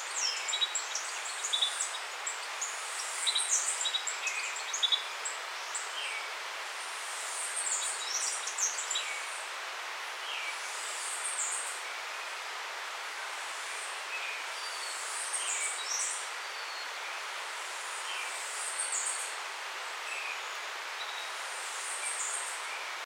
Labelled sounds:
Antillean Euphonia (Chlorophonia musica)
- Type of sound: song